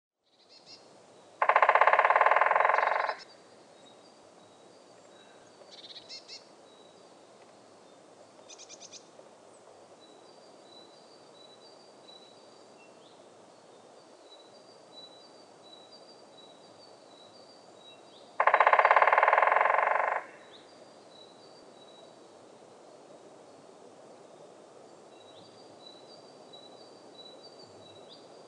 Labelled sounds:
White-backed Woodpecker (Dendrocopos leucotos)
- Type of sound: drumming
- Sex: female
- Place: undisclosed, Sweden
- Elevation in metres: 50
- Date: 2014-03-04 07:15
- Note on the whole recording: Same female as on XC168708 and XC168710, paired with male on XC168705, XC168708 & XC168715. Birds are part of a reintroduction project